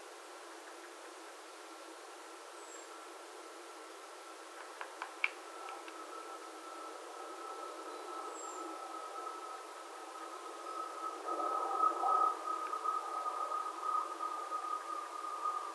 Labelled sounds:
Great Spotted Woodpecker (Dendrocopos major)